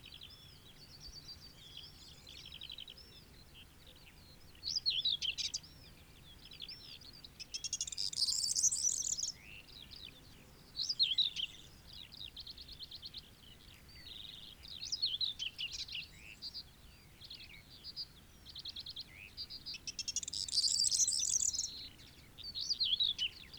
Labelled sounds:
Corn Bunting (Emberiza calandra)